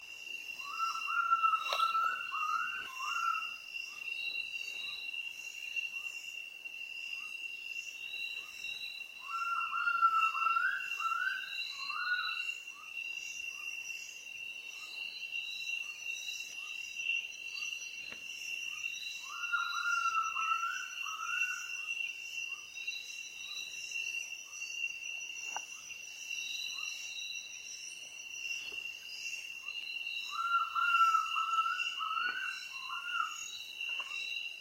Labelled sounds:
Oriental Bay Owl (Phodilus badius)
- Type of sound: call, song
- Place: Wokha, Nagaland, India
- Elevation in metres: 280
- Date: 2015-11-16 19:00
- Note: A pair (assumed to be male and female, but both maybe males/females?) responding